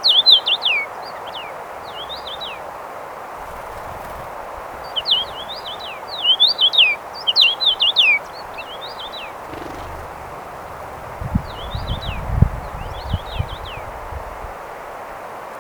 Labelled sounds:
Common Rosefinch (Carpodacus erythrinus)
- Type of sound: song